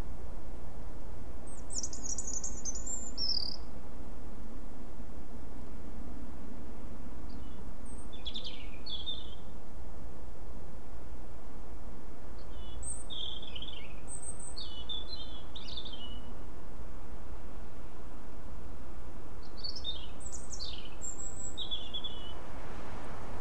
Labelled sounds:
European Robin (Erithacus rubecula)
- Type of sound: song